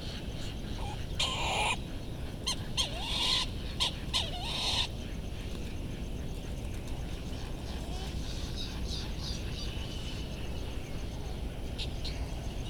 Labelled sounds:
Bonin Petrel (Pterodroma hypoleuca)